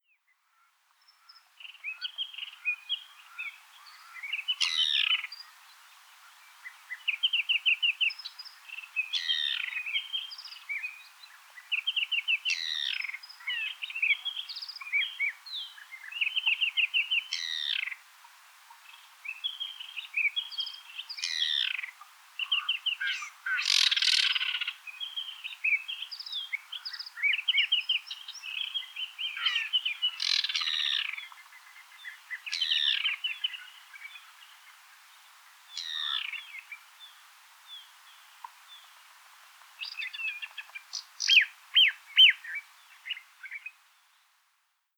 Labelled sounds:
Black-backed Puffback (Dryoscopus cubla)
- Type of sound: call
- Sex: male
- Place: City of Matlosana, Southern DC, North West, South Africa
- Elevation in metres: 1400
- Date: 2019-10-27 07:00
- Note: Calling from thorn tree